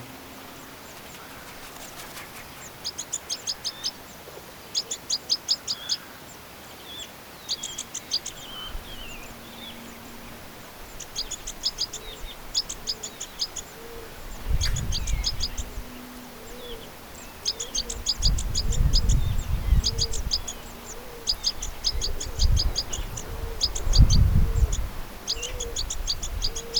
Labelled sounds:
Zitting Cisticola (Cisticola juncidis)
- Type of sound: alarm call
- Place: Marjal dels Moros (Sagunt), Valencia, Comunidad Valenciana, Spain
- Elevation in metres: 0
- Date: 2020-06-11 08:45
- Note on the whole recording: Alarm call por la presencia de una lechuza y de una urraca. Entorno de campos abandonados en el perímetro del marjal. Hay varias parejas criando en esta zona